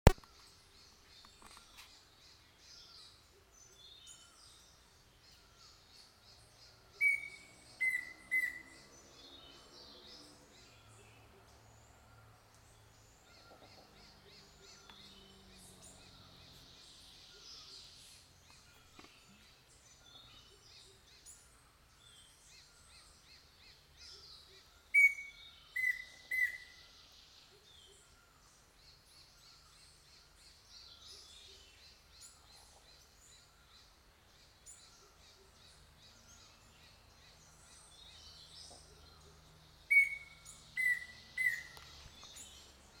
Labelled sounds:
Black-faced Antthrush (Formicarius analis)
- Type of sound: song
- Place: Wilson Botanical Garden, Las Cruces, Puntaneras, Costa Rica
- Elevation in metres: 1000
- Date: 2019-03-06 06:30